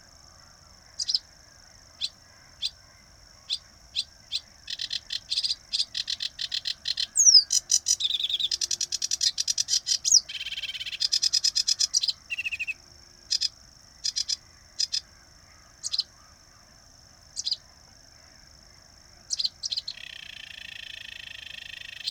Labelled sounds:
Sedge Warbler (Acrocephalus schoenobaenus)
- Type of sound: song